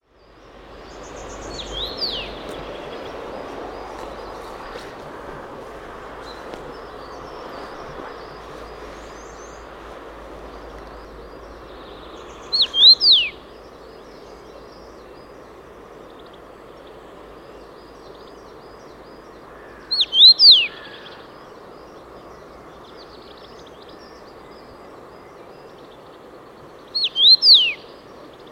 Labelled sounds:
Common Rosefinch (Carpodacus erythrinus)
- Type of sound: song
- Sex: male
- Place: Tonale-Colonia Vigili, Provincia di Brescia, Lombardia, Italy
- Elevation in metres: 1600
- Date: 2020-06-21 07:20
- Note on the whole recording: Male 2nd cy